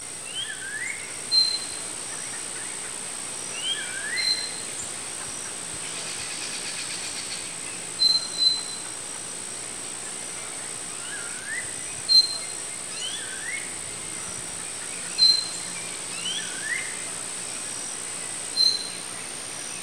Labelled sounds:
Brown-backed Solitaire (Myadestes occidentalis)
- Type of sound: call
- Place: El Naranjo area, San Luis Potosí, Mexico
- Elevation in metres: 200
- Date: 2000-06-06 17:00
- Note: ID certainty 100%. (Archiv. tape 104 side B track 34 seq. A)